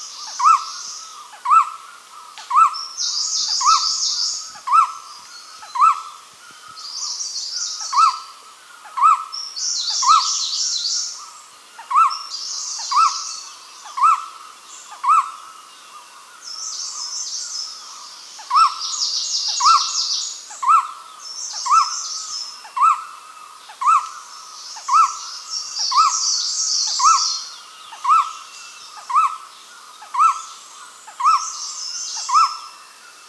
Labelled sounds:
Golden-throated Barbet (Psilopogon franklinii)
- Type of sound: song